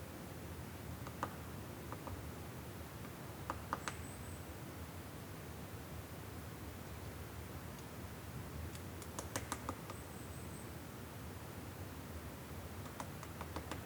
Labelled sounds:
Great Spotted Woodpecker (Dendrocopos major)
- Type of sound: foraging sound